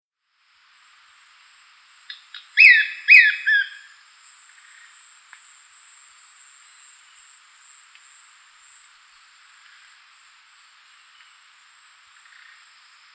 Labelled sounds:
Brownish Twistwing (Cnipodectes subbrunneus)
- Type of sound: song
- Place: ACTS Explornapo, Loreto, Peru
- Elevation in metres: 120
- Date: 2010-07-23 11:00